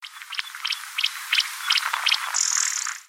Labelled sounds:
Croaking Cisticola (Cisticola natalensis)
- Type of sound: call
- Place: Butterworth (near KwaGcaleka), Amatole, Eastern Cape, South Africa
- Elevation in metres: 10
- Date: 2016-10-27 16:21
- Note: Bird calling with short notes. The "trrrr" at the end is a Neddicky